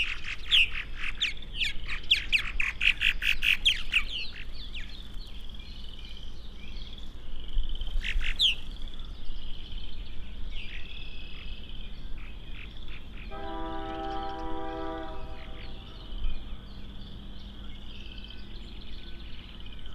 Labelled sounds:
Purple Martin (Progne subis)